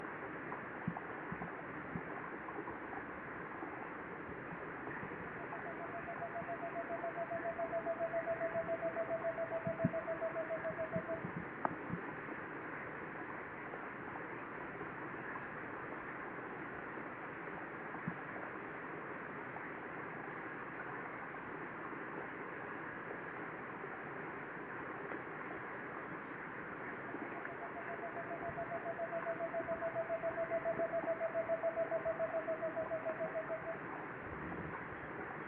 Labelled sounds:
Cloud-forest Screech Owl (Megascops marshalli)
- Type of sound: song
- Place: Oxapampa, Pasco, Peru
- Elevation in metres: 2600
- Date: 2015-06-08 22:00
- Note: Bird didn't start calling until 21:40. Responded well, initially perching 3 meters about ground. Eventually moved higher into the trees, but continued to be vocal for the next two hours. Two different song types recorded over two hour period